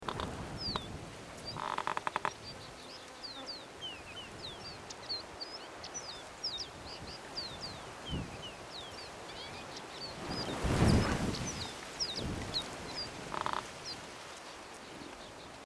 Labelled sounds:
Marsh Seedeater (Sporophila palustris)
- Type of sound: song
- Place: Barra do Quaraí, Rio Grande do Sul, Brazil
- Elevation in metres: 50
- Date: 2019-11-25 07:00